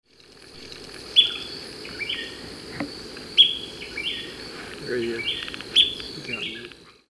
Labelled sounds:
Pale-edged Flycatcher (Myiarchus cephalotes)
- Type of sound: call
- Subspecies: cephalotes
- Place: Napo: 'Cabañas San Isidro', 1-2 km SW Cosanga, Ecuador
- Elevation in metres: 2100
- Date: 1995-08-20 17:55